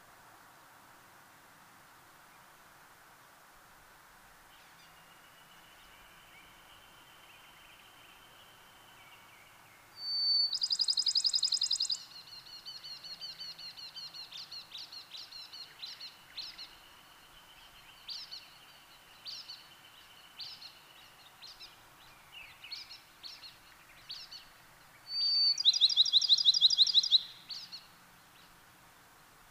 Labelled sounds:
Bachman's Sparrow (Peucaea aestivalis)
- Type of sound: song